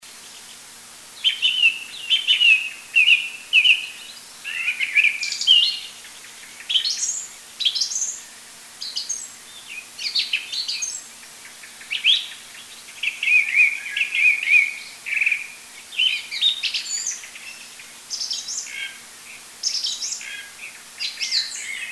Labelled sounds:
Song Thrush (Turdus philomelos)
- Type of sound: song
- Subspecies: philomelos
- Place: Hallands Väderö, Sweden
- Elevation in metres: 5
- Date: 2016-05-18 21:45